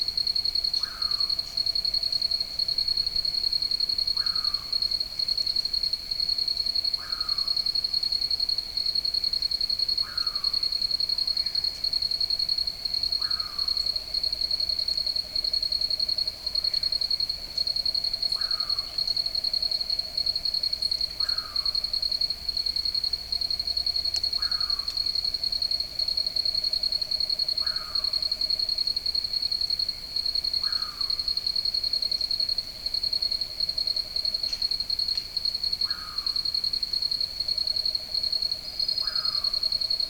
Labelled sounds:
Ocellated Poorwill (Nyctiphrynus ocellatus)
- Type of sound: song